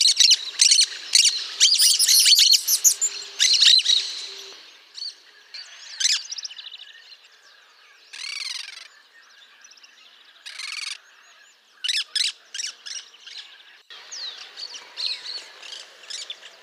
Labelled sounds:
Cliff Parakeet (Myiopsitta luchsi)
- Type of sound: call